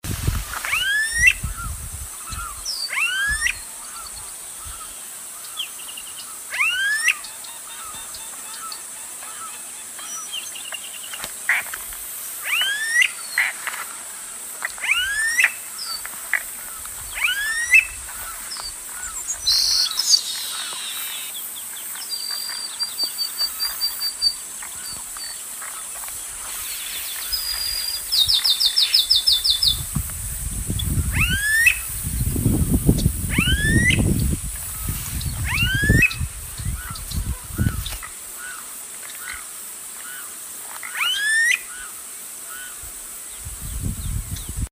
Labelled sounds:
Smooth-billed Ani (Crotophaga ani)
- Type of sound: call
- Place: Pampa del Indio Provincial Park, Chaco, Argentina
- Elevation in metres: 100
- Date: 2016-11-19 13:30
- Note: Calling from large shrubs along a road cutting through a large marsh, about 15ft away. Amplified and high pass filter with Audacity